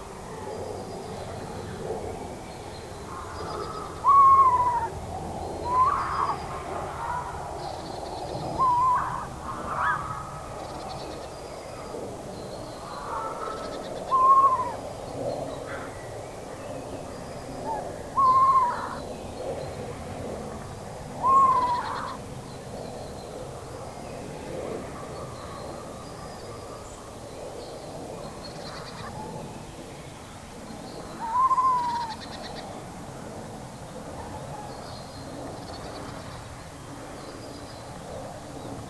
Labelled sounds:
Eurasian Jay (Garrulus glandarius)